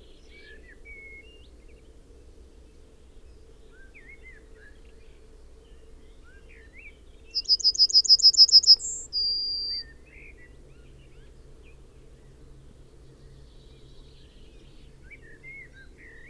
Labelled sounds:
Yellowhammer (Emberiza citrinella)
- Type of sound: song